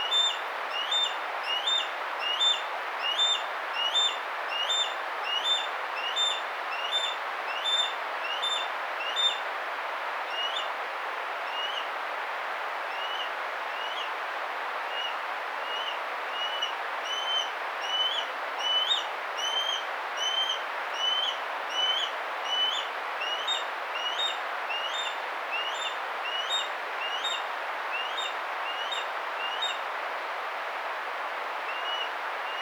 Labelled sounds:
Harris's Hawk (Parabuteo unicinctus)